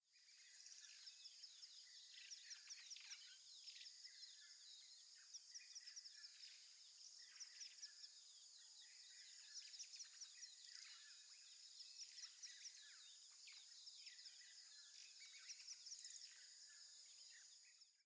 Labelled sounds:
Red-chested Cuckoo (Cuculus solitarius)
- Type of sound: song
- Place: Masinga (near Mavuria), Masinga, Machakos County, Kenya
- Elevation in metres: 1100
- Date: 2022-05-14 06:00